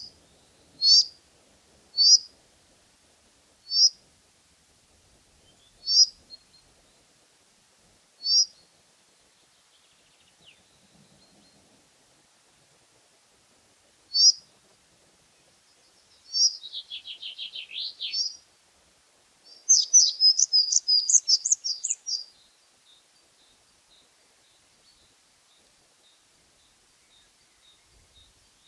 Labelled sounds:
Semicollared Flycatcher (Ficedula semitorquata)